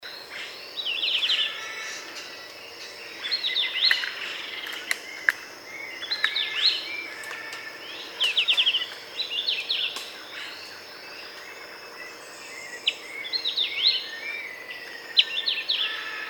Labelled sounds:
Dusky-capped Greenlet (Pachysylvia hypoxantha)
- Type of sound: song
- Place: Serra dos Carajás. Grota Funda road, Brazil
- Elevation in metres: 240
- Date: 2005-10-29 06:18
- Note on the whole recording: terra firme forest - in emergent